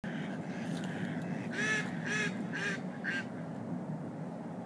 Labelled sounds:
Mallard (Anas platyrhynchos)
- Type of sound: call
- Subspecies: platyrhynchos
- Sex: female, male
- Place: Fiume Entella, Lavagna (GE), Italy
- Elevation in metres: 10
- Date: 2016-12-17 11:00
- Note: A group of 10 males and 3 females vocalizing